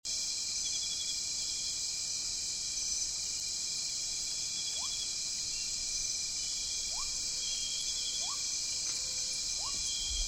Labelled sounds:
Pauraque (Nyctidromus albicollis)
- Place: PNN Chiribiquete, cunaré- Amú, Colombia
- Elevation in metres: 350
- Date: 2001-01-02